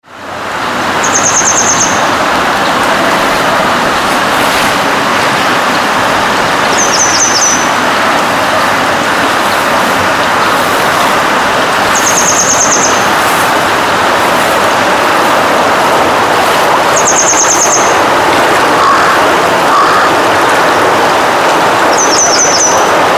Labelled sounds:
Grey Wagtail (Motacilla cinerea)
- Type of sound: song
- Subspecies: robusta
- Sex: male
- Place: Esso, Bystrinsky District, Kamchatka Krai, Russian Federation
- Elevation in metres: 480
- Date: 2019-06-21 09:30
- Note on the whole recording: Uksichan River